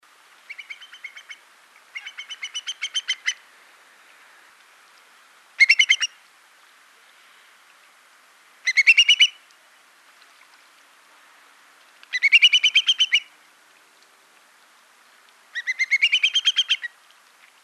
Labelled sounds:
Hudsonian Whimbrel (Numenius hudsonicus)
- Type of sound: flight call
- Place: Puerto Montt city, Llanquihue, Los Lagos, Chile
- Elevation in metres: 2
- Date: 2020-02-24 20:32
- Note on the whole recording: DCB 797-5b